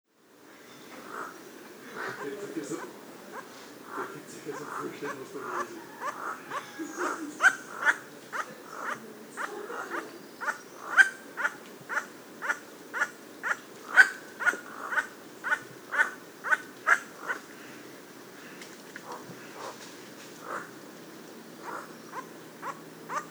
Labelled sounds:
Wagler's Toucanet (Aulacorhynchus wagleri)
- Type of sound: song
- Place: Pluma Hidalgo, Oaxaca, Mexico
- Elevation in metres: 1200
- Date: 2019-02-17 11:30
- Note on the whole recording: Two birds seen foraging in understorey. Vegetation type: secondary tropical semideciduous forest. Equipment: Ornitronik Parabola 23" and Tascam DR-40 recorder. High Pass Filter used, Normalized recording